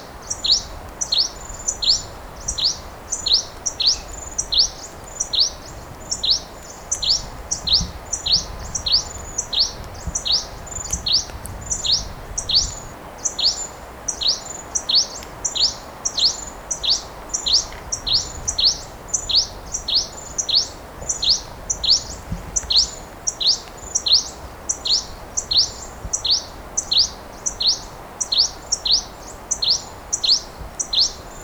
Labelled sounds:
Western Crowned Warbler (Phylloscopus occipitalis)